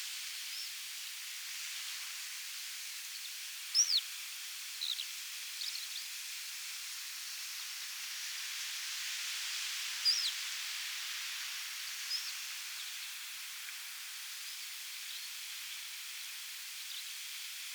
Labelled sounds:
Eurasian Skylark (Alauda arvensis)
- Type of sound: call
- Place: Gedser Odde, Gedser Point, most southern point of Scandinavia, Denmark
- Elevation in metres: 8
- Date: 2019-03-02 08:26